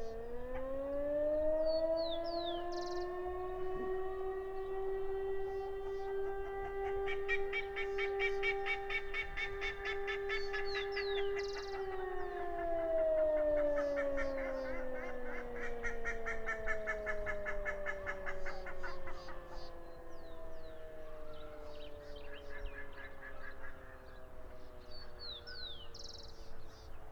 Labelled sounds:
Black-faced Ibis (Theristicus melanopis)